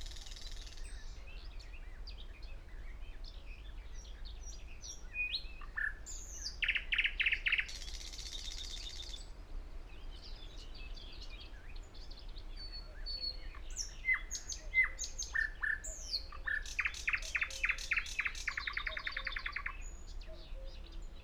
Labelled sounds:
Thrush Nightingale (Luscinia luscinia)
- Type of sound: song